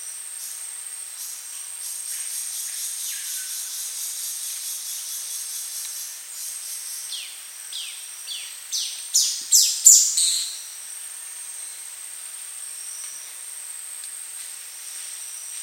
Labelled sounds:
Golden-headed Manakin (Ceratopipra erythrocephala)